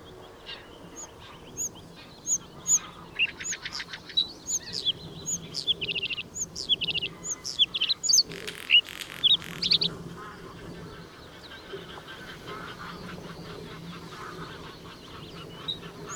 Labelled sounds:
Bluethroat (Luscinia svecica)
- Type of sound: song